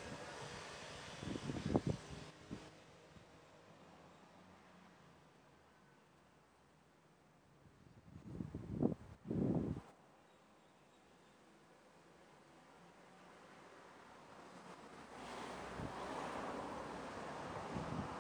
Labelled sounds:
Common Myna (Acridotheres tristis)
- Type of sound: song